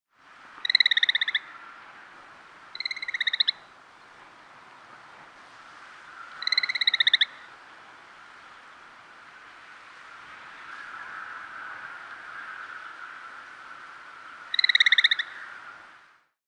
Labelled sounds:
Henderson's Ground Jay (Podoces hendersoni)
- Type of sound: call
- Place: Desert habitat around Chaka salt lake, Qinghai, China
- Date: 2019-07-09 16:30